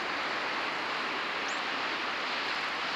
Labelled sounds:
European Rock Pipit (Anthus petrosus)
- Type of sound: nocturnal flight call
- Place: Île-de-Sein, Finistère, Bretagne, France
- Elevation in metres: 0
- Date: 2019-10-10 01:00